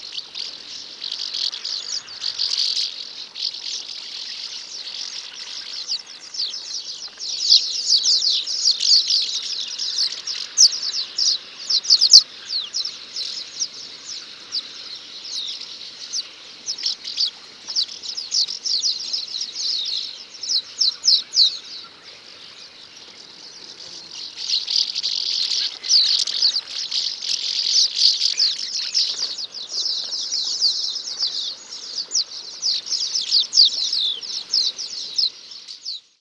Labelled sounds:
Common House Martin (Delichon urbicum)
- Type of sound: song